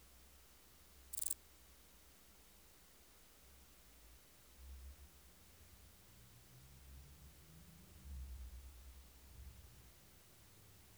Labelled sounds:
Graceful Bush-cricket (Pachytrachis gracilis)
- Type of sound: calling song
- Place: Foiba di Basovizza, loc1, Italy
- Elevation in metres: 380
- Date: 1995-11-07 16:06